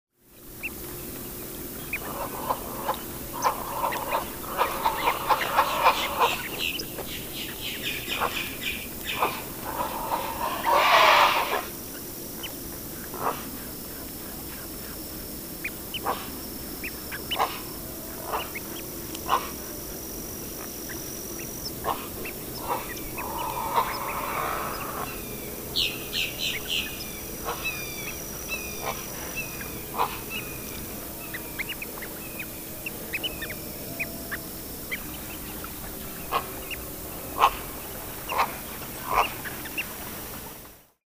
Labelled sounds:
Great Blue Heron (Ardea herodias)
- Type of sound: call
- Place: River Lakes Conservation Area near Viera, Brevard Co, Florida, United States
- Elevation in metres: 0
- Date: 2018-12-18 09:41